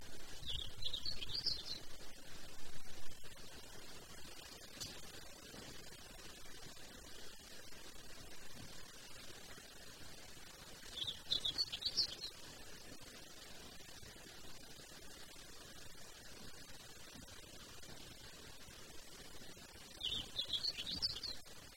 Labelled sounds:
Blue Bunting (Cyanocompsa parellina)
- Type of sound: song
- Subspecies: indigotica
- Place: SE of Sayulita Nayarit Mexico, Mexico
- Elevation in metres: 40
- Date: 2017-06-17 10:00